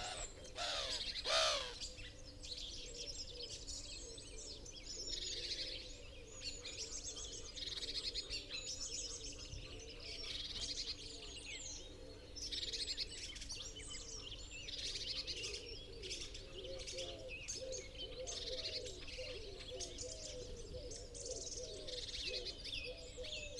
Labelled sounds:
Eurasian Blue Tit (Cyanistes caeruleus)
- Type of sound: call